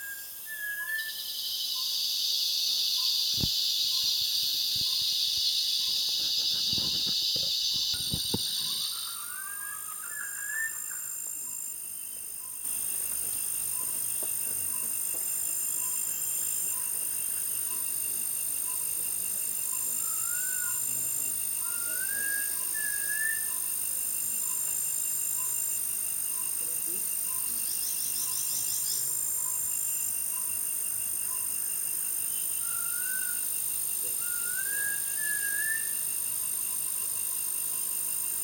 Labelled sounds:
Finsch's Rufous Thrush (Stizorhina finschi)
- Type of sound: song
- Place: Atewa Forest, Ghana
- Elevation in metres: 600
- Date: 2021-10-29 10:00